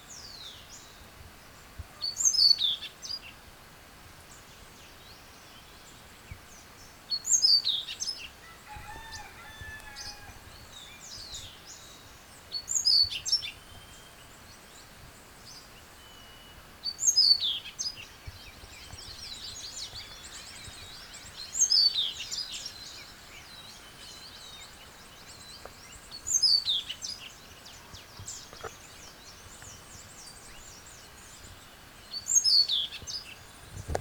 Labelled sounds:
Orange-billed Nightingale-Thrush (Catharus aurantiirostris)
- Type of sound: song